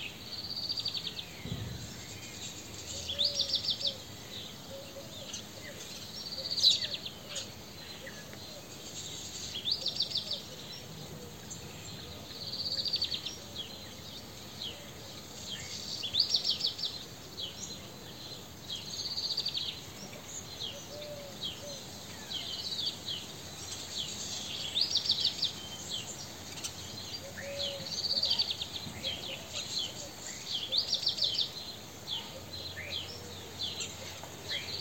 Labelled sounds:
Black Redstart (Phoenicurus ochruros)
- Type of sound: song